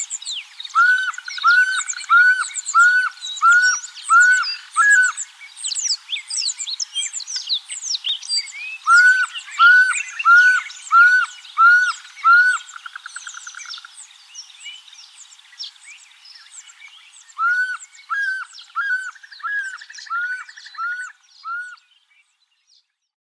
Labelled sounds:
Common Scimitarbill (Rhinopomastus cyanomelas)
- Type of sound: call